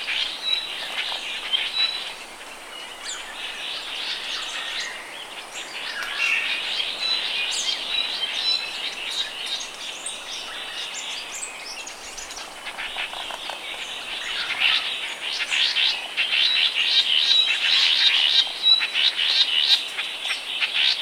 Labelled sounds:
Cape Batis (Batis capensis)
- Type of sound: call